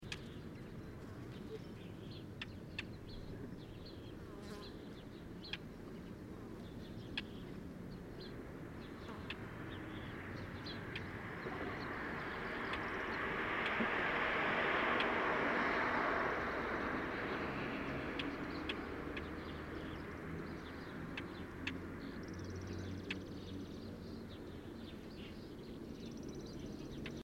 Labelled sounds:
Arabian Woodpecker (Dendrocoptes dorae)
- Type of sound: alarm call
- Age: adult
- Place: تنومة, Tanomah, Aseer Province, Saudi Arabia
- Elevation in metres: 2300
- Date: 2022-08-18 09:00